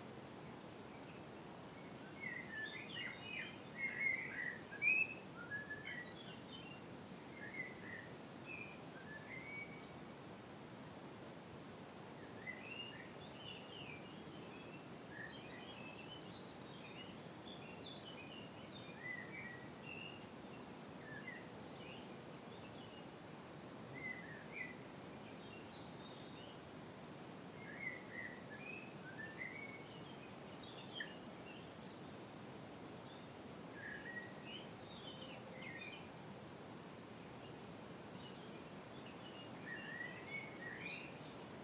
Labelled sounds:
Eurasian Golden Oriole (Oriolus oriolus)
- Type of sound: song